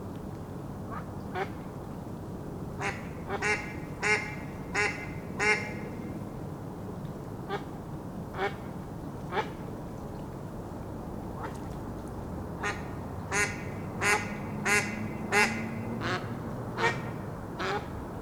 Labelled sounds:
Mallard (Anas platyrhynchos)
- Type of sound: call